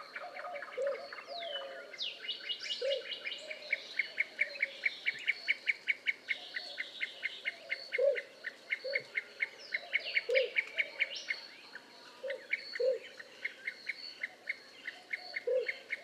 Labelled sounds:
Russet-crowned Motmot (Momotus mexicanus)
- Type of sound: call